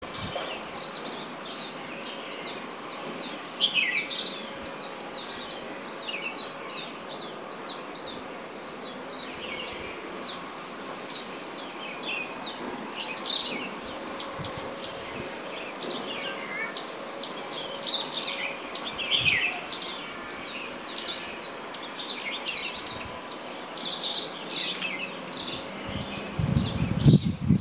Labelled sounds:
Scaly-breasted Munia (Lonchura punctulata)
- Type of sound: begging call
- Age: juvenile
- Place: Port Louis, Port Louis, Port Louis, Mauritius
- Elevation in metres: 280
- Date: 2014-10-09 10:00